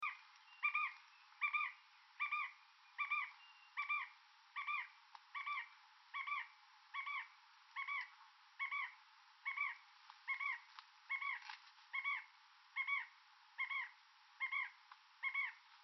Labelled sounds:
Unicolored Tapaculo (Scytalopus unicolor)
- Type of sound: song
- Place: Chuta pruwinsya, Cajamarca, Peru
- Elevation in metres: 3100
- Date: 2017-09-20 08:30
- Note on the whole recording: Al parecer es un Scytalopus